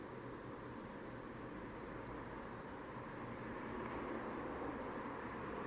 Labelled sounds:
Redwing (Turdus iliacus)
- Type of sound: nocturnal flight call
- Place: Great Britain (near Stirling), Stirling, Scotland, United Kingdom
- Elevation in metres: 10
- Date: 2020-09-28 20:30